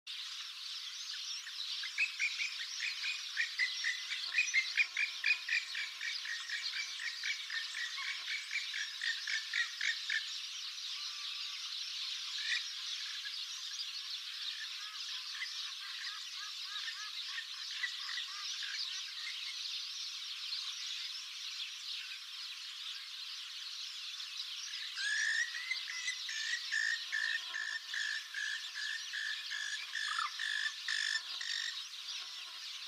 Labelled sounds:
Western Swamphen (Porphyrio porphyrio)
- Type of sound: call
- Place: brazo del este, sevilla, andalucía, Spain
- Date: 2015-10-14
- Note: El ecosistema consiste en un conjunto de tablas de cultivo de arroz junto con su complejo sistema de canales de irrigación. Éstos están provistos de un buen manto de vegetación riparia pero la desecación cada vez más frecuente del lugar así como el sobrepastoreo están haciendo que el eneal sea sustituído por tarajal. Además quedan algunas zonas áridas y algunos restos de mantos de almajo